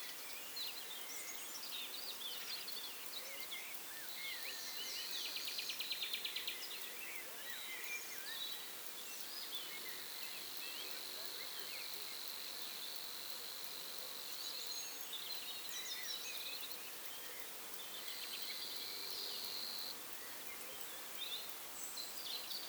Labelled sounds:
Savi's Warbler (Locustella luscinioides)